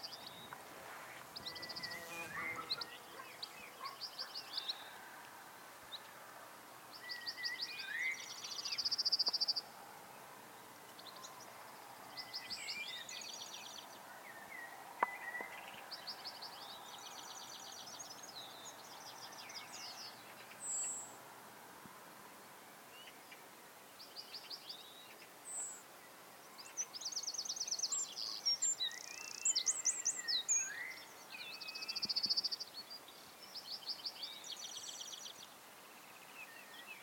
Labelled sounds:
Yellowhammer (Emberiza citrinella)
- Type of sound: song